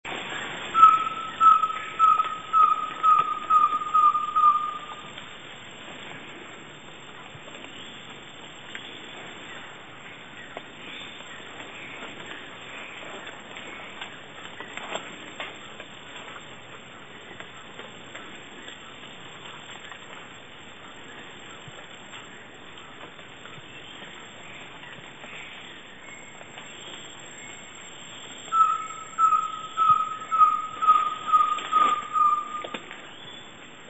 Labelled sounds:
Rusty-belted Tapaculo (Liosceles thoracicus)
- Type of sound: song
- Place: La Selva Lodge, Sucumbios/Napo, Ecuador
- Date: 1996-07-11